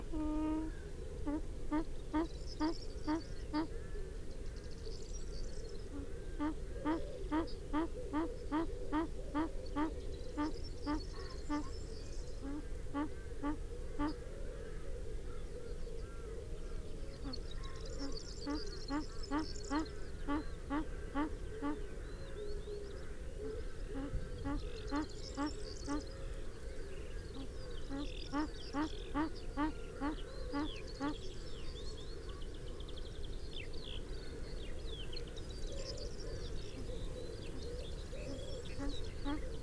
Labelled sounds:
Common Pheasant (Phasianus colchicus)
- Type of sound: call
- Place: Ryedale District (near Helperthorpe), North Yorkshire, England, United Kingdom
- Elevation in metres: 80
- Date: 2018-04-22 04:36